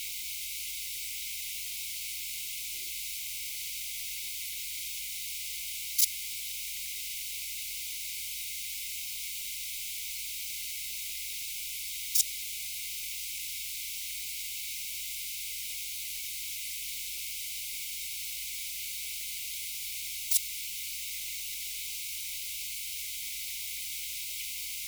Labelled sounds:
Maquis Bush-cricket (Rhacocleis silvestrii)
- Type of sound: calling song